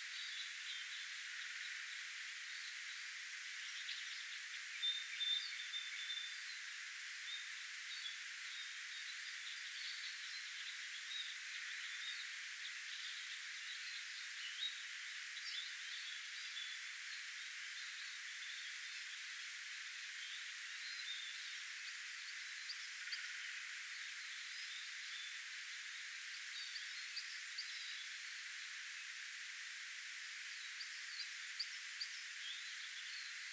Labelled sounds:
Eurasian Siskin (Spinus spinus)
- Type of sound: call